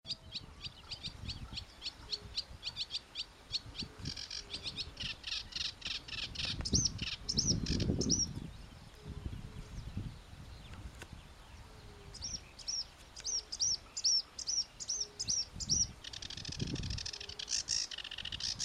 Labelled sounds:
Sedge Warbler (Acrocephalus schoenobaenus)
- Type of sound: song
- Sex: male
- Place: Toky, Pidvolochys'kyi district, Ternopil's'ka oblast, Ukraine
- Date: 2017-05-02 11:49
- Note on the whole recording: bird well hidden, but I found it